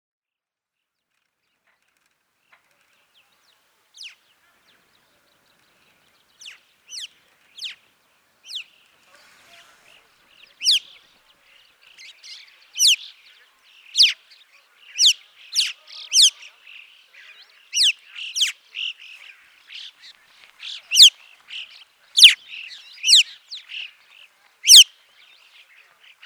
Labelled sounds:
Alpine Chough (Pyrrhocorax graculus)
- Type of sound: call
- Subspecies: graculus
- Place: Oukaimeden, Morocco
- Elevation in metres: 2600
- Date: 2014-03-14 7:00
- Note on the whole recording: Pair calling and attempt for mating